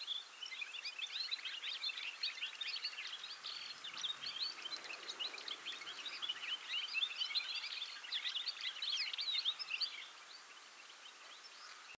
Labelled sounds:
Yemen Linnet (Linaria yemenensis)
- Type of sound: song